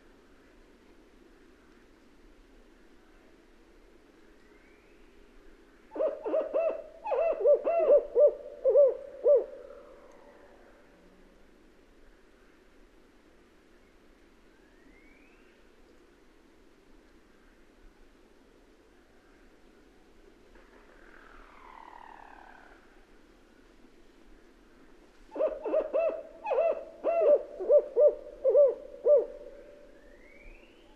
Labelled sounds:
Fulvous Owl (Strix fulvescens)
- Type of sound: song